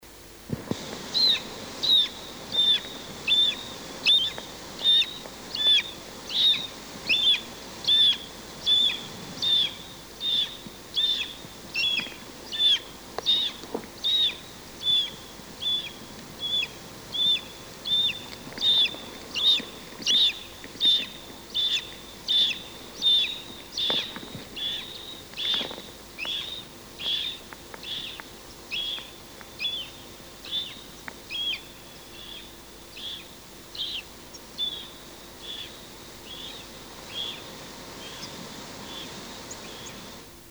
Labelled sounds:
Variable Hawk (Geranoaetus polyosoma)
- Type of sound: call, calls of pair in display flight
- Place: Puno: Cuyocuyo, Peru
- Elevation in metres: 3800
- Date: 1983-12-22